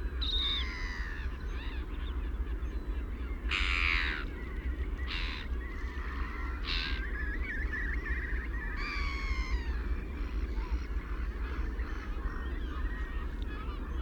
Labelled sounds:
Black-headed Gull (Chroicocephalus ridibundus)